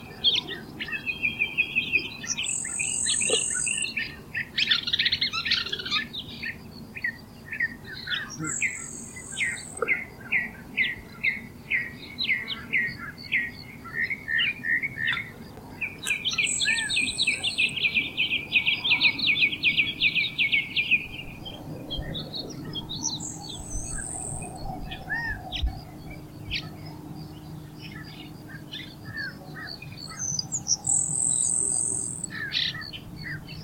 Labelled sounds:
Grasshopper Sparrow (Ammodramus savannarum)
- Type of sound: song
- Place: Rd 81, Yolo County, California, United States
- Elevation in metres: 90
- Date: 2018-05-19 08:30